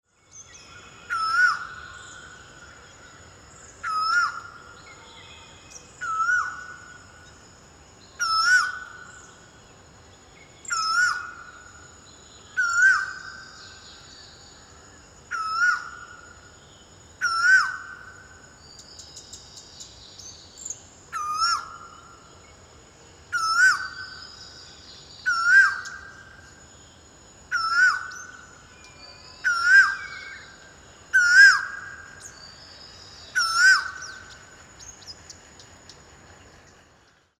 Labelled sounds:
Asian Koel (Eudynamys scolopaceus)
- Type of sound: song
- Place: National Centre for Biological Sciences (NCBS), GKVK Campus, Karnataka, India
- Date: 2019-04-01 6:12